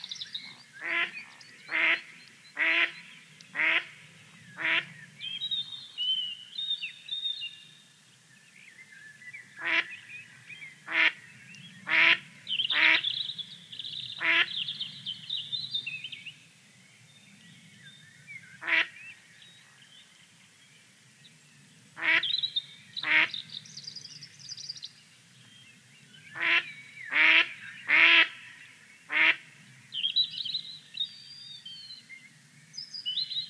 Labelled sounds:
Mallard (Anas platyrhynchos)
- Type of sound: call